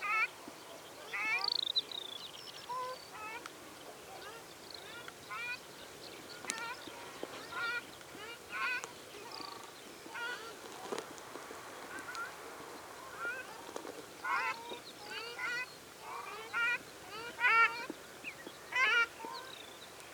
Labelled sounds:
Ruddy Shelduck (Tadorna ferruginea)
- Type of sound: flight call